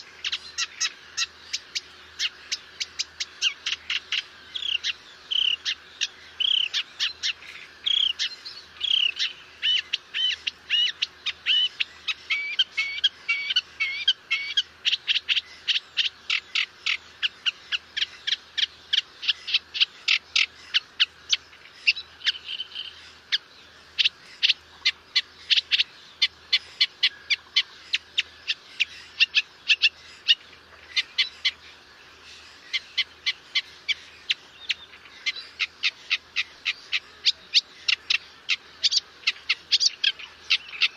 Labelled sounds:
African Reed Warbler (Acrocephalus baeticatus)
- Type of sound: song